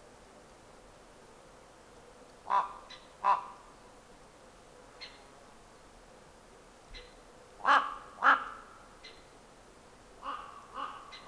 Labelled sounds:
Northern Raven (Corvus corax)
- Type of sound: call